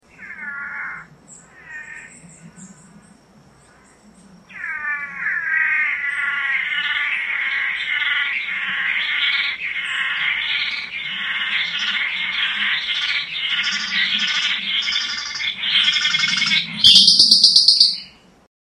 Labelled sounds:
Blue Manakin (Chiroxiphia caudata)
- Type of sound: dance
- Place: Reserva Ecológica de Guapiaçu, RJ, Brazil
- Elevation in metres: 200
- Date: 2006-07-25 14:20